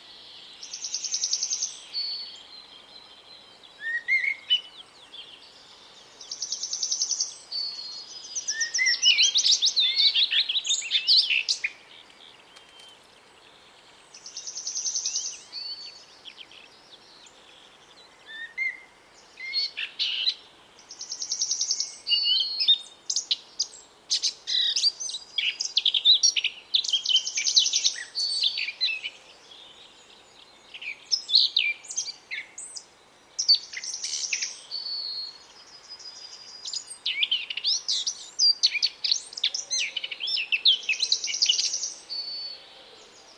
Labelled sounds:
Eurasian Blackcap (Sylvia atricapilla)
- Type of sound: song